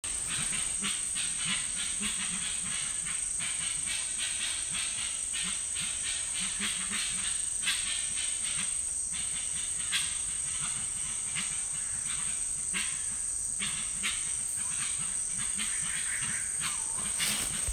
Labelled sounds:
Pale-winged Trumpeter (Psophia leucoptera)
- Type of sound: call
- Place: Centro de Investigación y Conservación de Río Los Amigos (CICRA), Peru
- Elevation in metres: 260
- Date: 2018-05-26 08:00